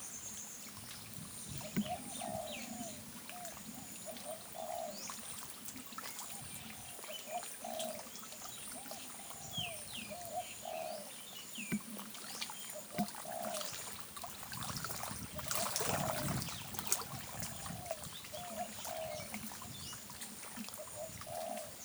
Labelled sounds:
Spotted Dove (Spilopelia chinensis)
- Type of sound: song